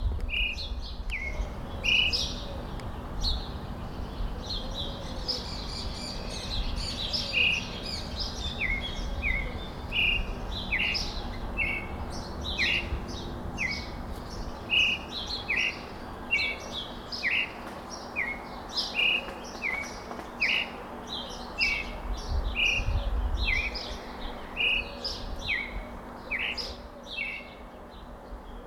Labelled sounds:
Creamy-bellied Thrush (Turdus amaurochalinus)
- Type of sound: song
- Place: Rosario, Santa Fe, Argentina
- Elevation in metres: 30
- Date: 2021-08-22 07:30
- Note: Posado en zona urbana llena de especies arbóreas exóticas